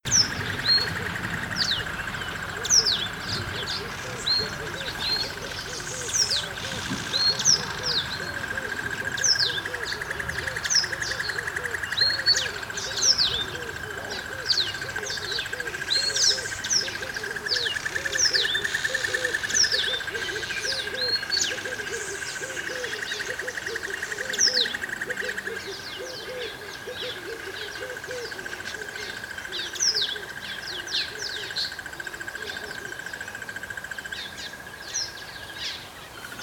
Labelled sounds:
Crested Barbet (Trachyphonus vaillantii)
- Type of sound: call
- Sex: female, male
- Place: Cradock, Stormberg District, Eastern Cape, South Africa
- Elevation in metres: 1000
- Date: 2015-08-01 08:00
- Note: A trio of Crested Barbets (one male, two females) calling in response to our use of playback. This is a rare bird in the Eastern Cape province of South Africa. They are resident within a garden on the farm at which they were seen